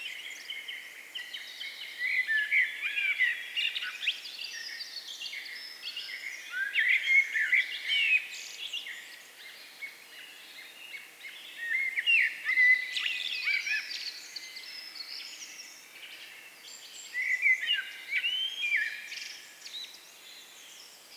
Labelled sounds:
Common Blackbird (Turdus merula)
- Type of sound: song